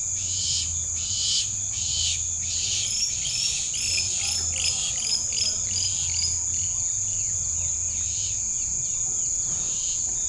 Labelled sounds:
American Barn Owl (Tyto furcata)